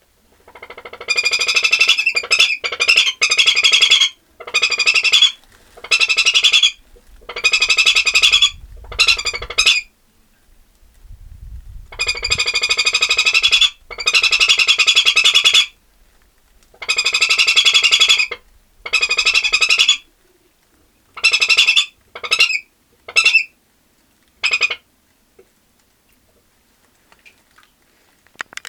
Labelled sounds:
Kerguelen Petrel (Aphrodroma brevirostris)
- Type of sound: calling in burrow